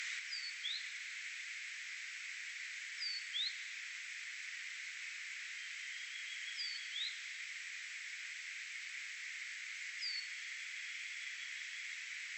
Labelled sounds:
Great Tit (Parus major)
- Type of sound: call
- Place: Siebentischwald, Augsburg, Bavarian Swabia, Bavaria(katta 1), Germany
- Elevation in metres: 500
- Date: 2016-02-09 12:00
- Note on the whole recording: mixed forest -- sound was trapped